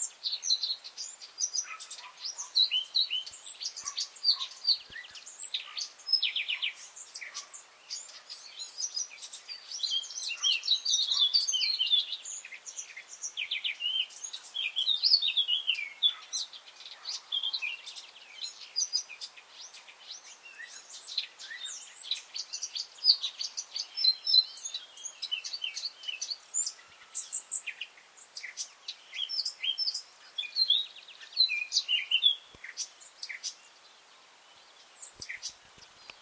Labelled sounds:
Eurasian Blackcap (Sylvia atricapilla)
- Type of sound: song